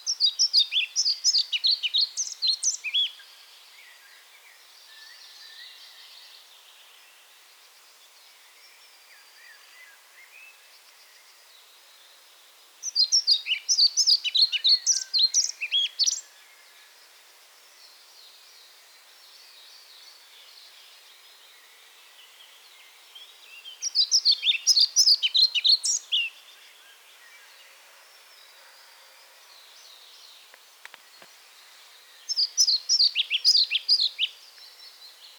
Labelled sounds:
European Pied Flycatcher (Ficedula hypoleuca)
- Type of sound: song